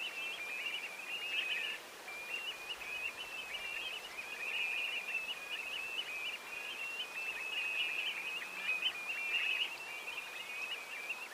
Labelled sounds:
Common Ringed Plover (Charadrius hiaticula)